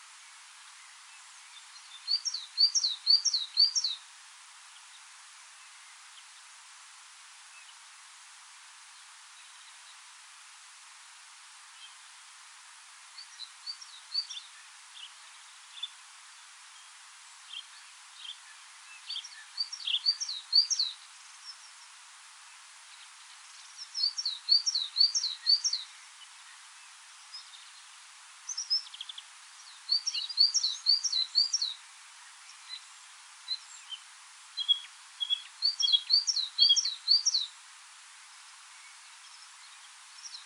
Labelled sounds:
Coal Tit (Periparus ater)
- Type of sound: song